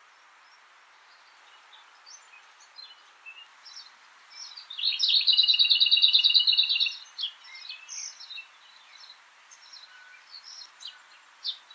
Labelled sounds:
Lesser Whitethroat (Curruca curruca)
- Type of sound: song